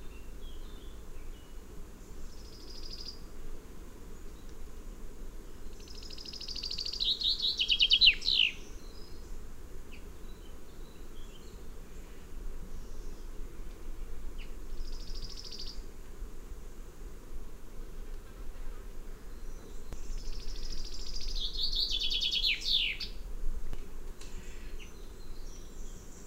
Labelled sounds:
Common Chaffinch (Fringilla coelebs)
- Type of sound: song